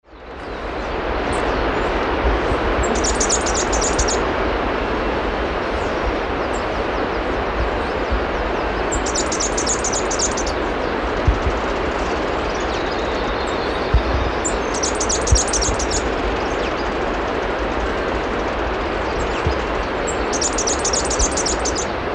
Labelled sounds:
Cinereous Conebill (Conirostrum cinereum)
- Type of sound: song
- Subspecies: fraseri
- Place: Azuay: Río Mazan, Ecuador
- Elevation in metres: 3100
- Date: 1995-02-18 08:00